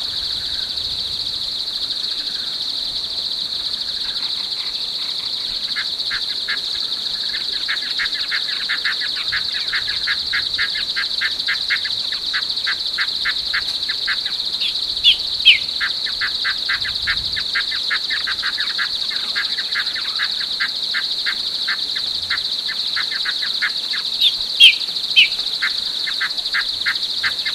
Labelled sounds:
Tanzanian Illadopsis (Illadopsis distans)